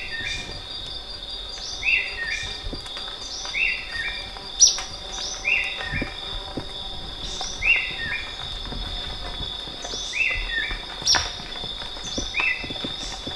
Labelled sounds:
Ornate Flycatcher (Myiotriccus ornatus)
- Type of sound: song